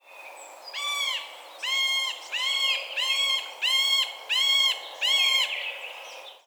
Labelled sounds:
Middle Spotted Woodpecker (Dendrocoptes medius)
- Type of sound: song
- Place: Frankfurt Airport (near Rüsselsheim am Main), Darmstadt, Hessen, Germany
- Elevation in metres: 100
- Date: 2021-03-07 08:00